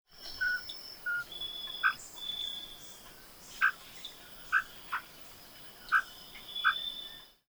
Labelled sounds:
White-streaked Antvireo (Dysithamnus leucostictus)
- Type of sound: call
- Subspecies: leucostictus
- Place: Wildsumaco, 5km NW Guagua Sumaco, Napo, Ecuador
- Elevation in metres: 1450
- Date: 2011-02-11 7:30
- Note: Made by an unseen bird